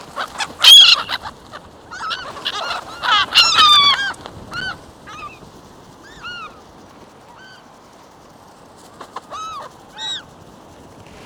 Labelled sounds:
Common Gull (Larus canus)